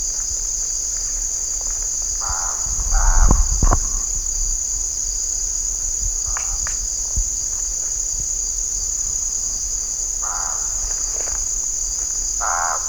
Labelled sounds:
Moluccan Scops Owl (Otus magicus)
- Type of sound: call
- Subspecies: albiventris
- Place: Kisol, Flores, Indonesia
- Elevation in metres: 150
- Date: 1997-08-13 20:00